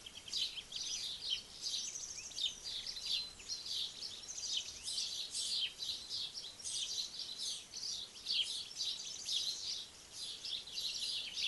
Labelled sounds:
House Sparrow (Passer domesticus)